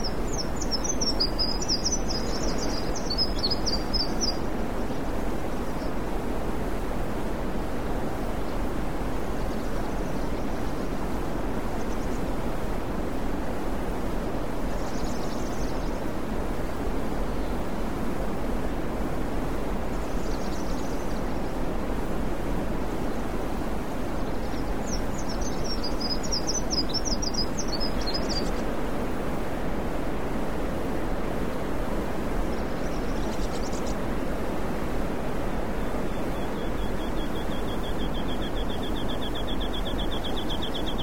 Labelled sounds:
Diademed Tapaculo (Scytalopus schulenbergi)
- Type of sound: song